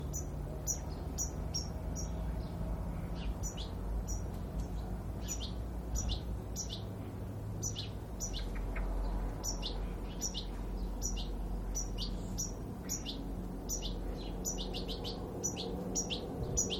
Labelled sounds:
European Goldfinch (Carduelis carduelis)
- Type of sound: call, flight call
- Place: Region Hannover (near Uetze), Niedersachsen, Germany
- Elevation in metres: 60
- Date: 2021-09-15 07:54
- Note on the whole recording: Tascam DR-05X –DayMiG recording - not modified